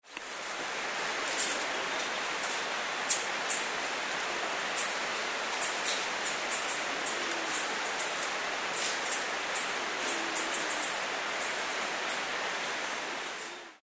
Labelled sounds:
Blue-necked Tanager (Stilpnia cyanicollis)
- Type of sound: song
- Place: PRN Barbas -Bremen // Sendero Yarumal, Colombia
- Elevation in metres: 1700
- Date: 2019-02-28 11:00